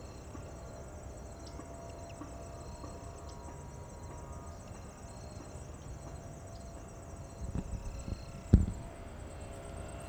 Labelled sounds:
Myrtle Warbler (Setophaga coronata)
- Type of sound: flight call